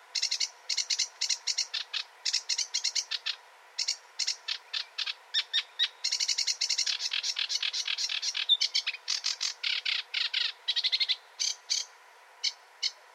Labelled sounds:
Sedge Warbler (Acrocephalus schoenobaenus)
- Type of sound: song